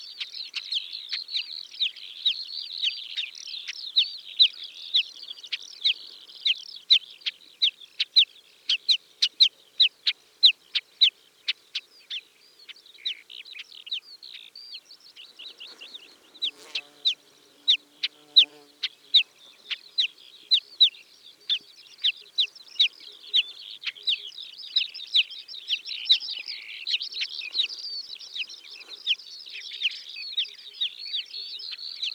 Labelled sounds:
Isabelline Wheatear (Oenanthe isabellina)
- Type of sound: call
- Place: Selenga river delta, Buryatiya Republits, Russian Federation
- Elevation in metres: 460
- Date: 2019-06-23 05:00